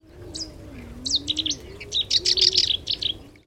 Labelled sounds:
Cetti's Warbler (Cettia cetti)
- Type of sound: song
- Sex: male
- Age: adult
- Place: Arrondissement d'Arles (near Arles), Bouches-du-Rhone, Provence-Alpes-Côte d'Azur, France
- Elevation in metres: 0
- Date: 2024-03-14 09:24